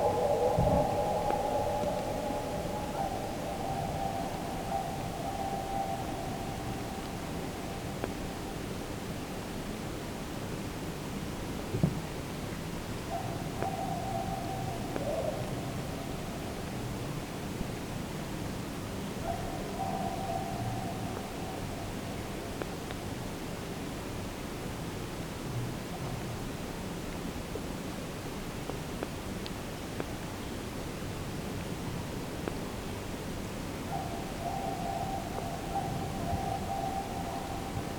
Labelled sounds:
Ural Owl (Strix uralensis)
- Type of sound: song